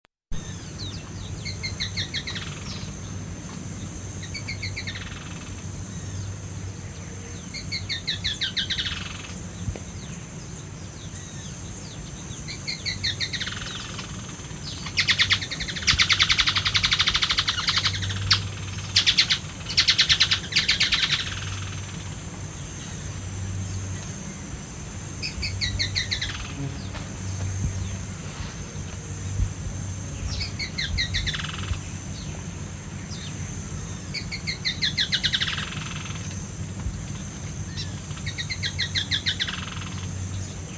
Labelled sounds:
Parker's Spinetail (Cranioleuca vulpecula)
- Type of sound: song
- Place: Padre Island, near Cumaceba Lodge, Peru
- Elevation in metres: 100
- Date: 2006-01-19